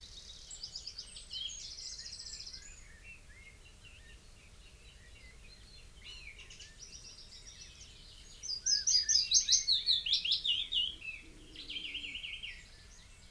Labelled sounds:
Willow Warbler (Phylloscopus trochilus)
- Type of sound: call, song
- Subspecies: trochilus
- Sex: male
- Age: adult
- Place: Ryedale District, (near West Lutton), North Yorkshire, England, United Kingdom
- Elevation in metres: 100
- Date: 2020-04-12 05:48
- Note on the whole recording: Willow warbler song ... pre-amped lavalier mics to Olympus LS 14 ... not filtered ... background noise ... taken from extended recording ... mics clipped to bag